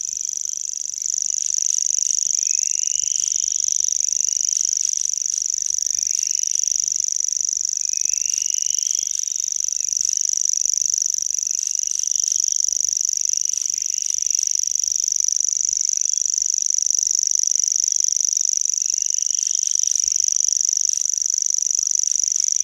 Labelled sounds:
Common Grasshopper Warbler (Locustella naevia)
- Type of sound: song